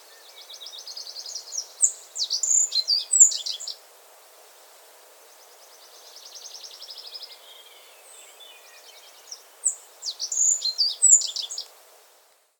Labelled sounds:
Rock Bunting (Emberiza cia)
- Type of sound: song